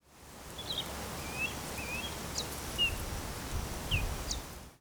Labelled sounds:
Western Osprey (Pandion haliaetus)
- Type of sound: flight call
- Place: Arrozal Nossa Senhora do Rosário, Faro District, Portugal
- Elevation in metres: 0
- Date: 2023-10-21 10:58